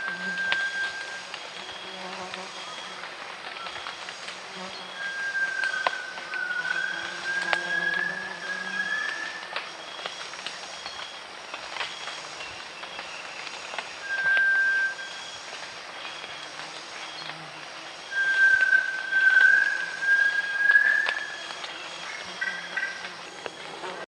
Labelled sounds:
Variegated Tinamou (Crypturellus variegatus)
- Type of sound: song